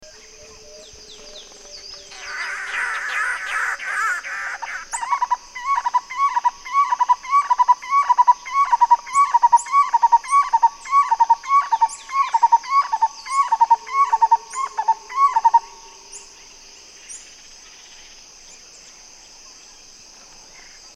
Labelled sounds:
Black-collared Barbet (Lybius torquatus)
- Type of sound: song
- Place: Dzalamyama - s of lodge nr dambo, Central Region, Malawi
- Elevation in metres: 1200
- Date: 2015-12-14 07:05